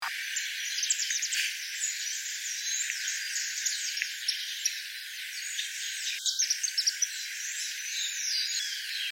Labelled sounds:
Sick's Swift (Chaetura meridionalis)
- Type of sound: call, song
- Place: Parque Municipal Nove de Julho, São Paulo, SP, Brazil
- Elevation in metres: 760
- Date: 2009-11-01 07:40